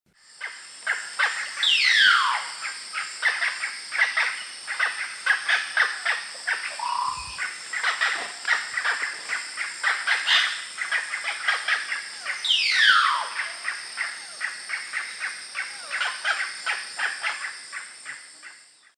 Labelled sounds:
Casqued Oropendola (Cacicus oseryi)
- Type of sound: call, song
- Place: Sucumbíos: 'La Selva Jungle Lodge', n bank Río Napo, Ecuador
- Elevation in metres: 220